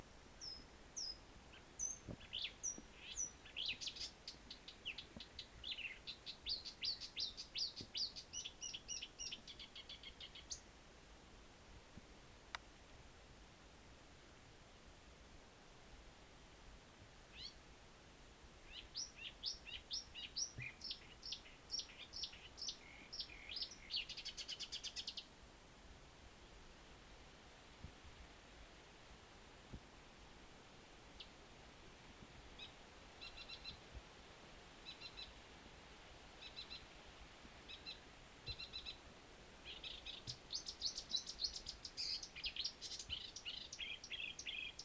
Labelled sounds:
Marsh Warbler (Acrocephalus palustris)
- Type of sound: song
- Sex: male
- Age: adult
- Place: Arrondissement d'Abbeville (near Port-le-Grand), Somme, Hauts-de-France, France
- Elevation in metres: 10
- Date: 2021-06-05 22:44